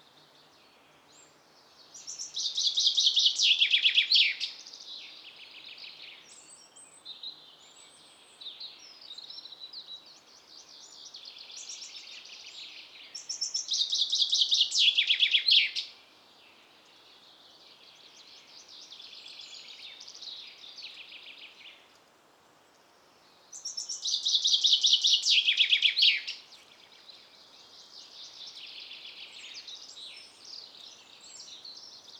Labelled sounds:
Common Chaffinch (Fringilla coelebs)